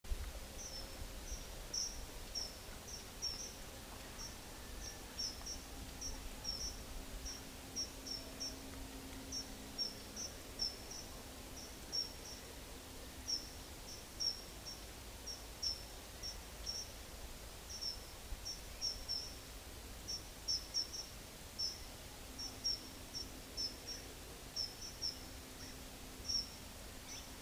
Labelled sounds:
Dunnock (Prunella modularis)
- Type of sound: call
- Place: lora del río, sevilla, andalucía, Spain
- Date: 2015-12-05